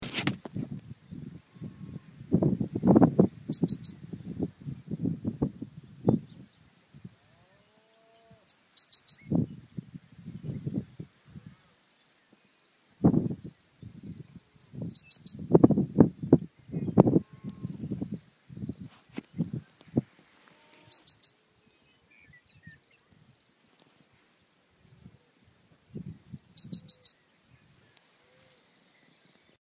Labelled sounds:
Dickcissel (Spiza americana)
- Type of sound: song
- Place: Central Hyde (near Highmore), Hyde, South Dakota, United States
- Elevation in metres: 650
- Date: 2012-06-06 08:16